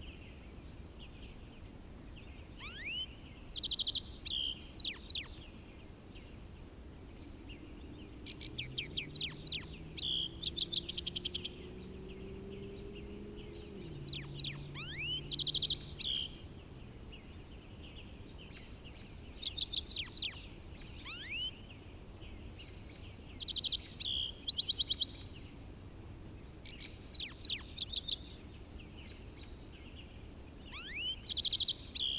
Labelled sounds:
Lark Sparrow (Chondestes grammacus)
- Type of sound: song